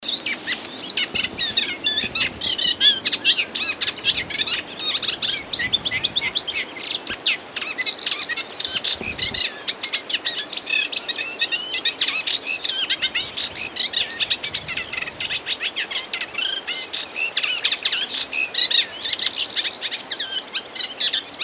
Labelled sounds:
Eurasian Reed Warbler (Acrocephalus scirpaceus)
- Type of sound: song
- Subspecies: scirpaceus
- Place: Vogelenzang, Amsterdamse Waterleidingduinen, Netherlands
- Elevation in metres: 5
- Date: 2010-05-05 14:23
- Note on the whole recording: song with imitation of alarmcall of Sylvia communis